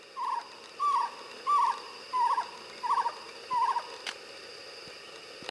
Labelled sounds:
African Barred Owlet (Glaucidium capense)
- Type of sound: song
- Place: Choma, Southern, Zambia
- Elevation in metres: 1300
- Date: 2015-05-08 11:00
- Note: Purring calls given in response to our playback